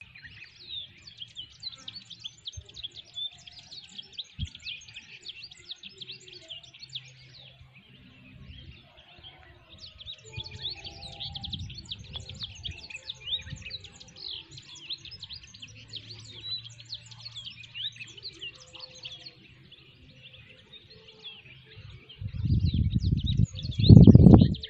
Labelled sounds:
Southern Citril (Crithagra hyposticta)
- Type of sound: song
- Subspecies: hyposticta
- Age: adult
- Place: Rongai, Rombo, Kilimanjaro Region, Tanzania
- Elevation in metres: 2000
- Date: 2021-03-07 10:42
- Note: started giving song in flight then perched and continued singing